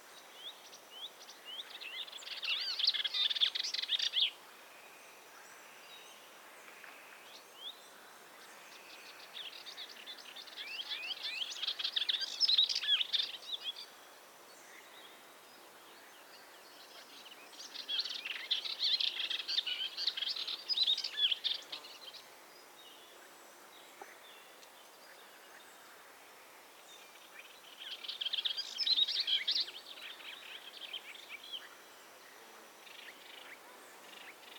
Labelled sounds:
Melodious Warbler (Hippolais polyglotta)
- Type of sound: song